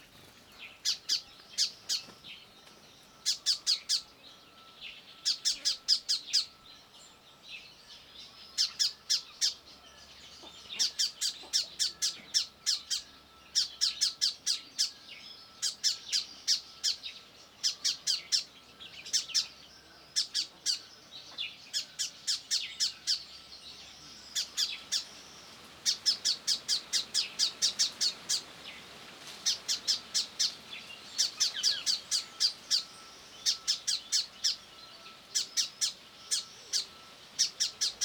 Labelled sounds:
Beautiful Sunbird (Cinnyris pulchellus)
- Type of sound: song
- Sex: male
- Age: adult
- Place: University Campus, Maiduguri, Borno, Nigeria
- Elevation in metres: 320
- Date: 2022-05-05 15:30